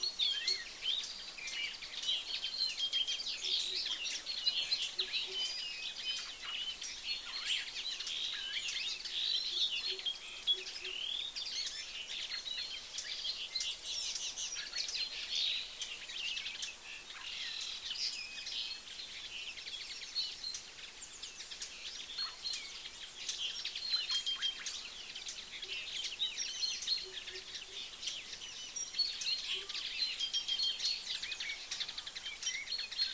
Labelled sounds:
Common Linnet (Linaria cannabina)